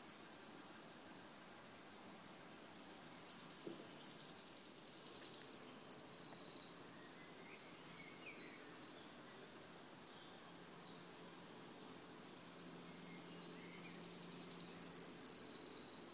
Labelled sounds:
Wood Warbler (Phylloscopus sibilatrix)
- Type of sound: song